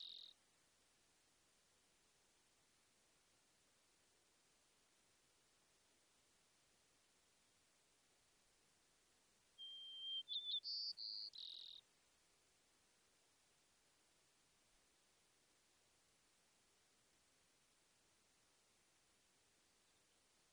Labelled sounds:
White-crowned Sparrow (Zonotrichia leucophrys)
- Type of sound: song